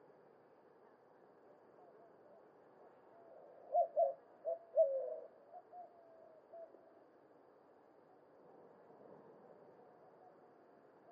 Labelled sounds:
White-winged Dove (Zenaida asiatica)
- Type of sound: song